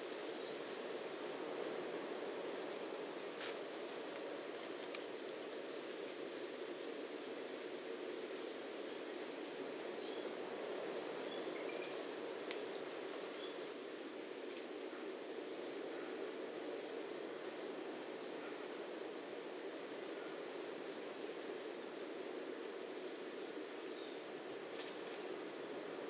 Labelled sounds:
White-breasted Thrasher (Ramphocinclus brachyurus)
- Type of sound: begging call